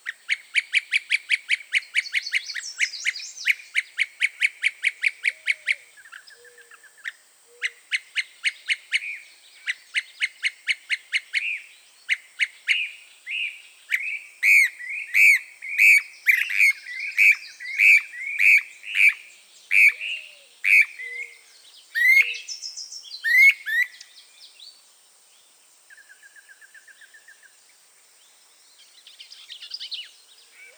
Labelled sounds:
Brown-crested Flycatcher (Myiarchus tyrannulus)